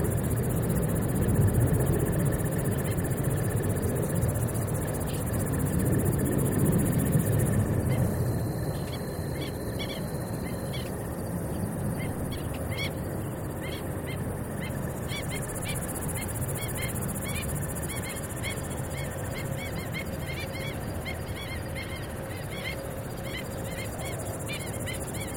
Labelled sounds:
Black-necked Stilt (Himantopus mexicanus)